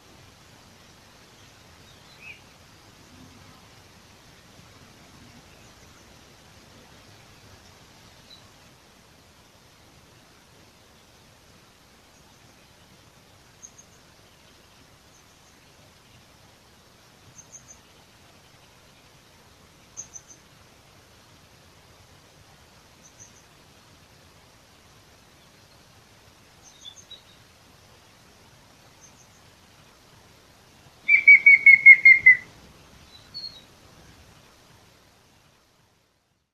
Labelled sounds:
Grey-headed Woodpecker (Picus canus)
- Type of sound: song